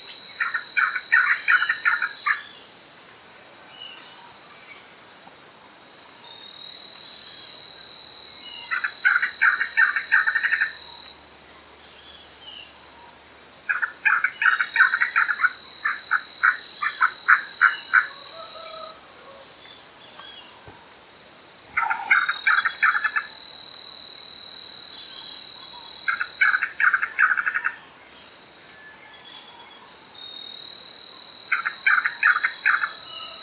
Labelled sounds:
Bananal Antbird (Cercomacra ferdinandi)
- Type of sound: song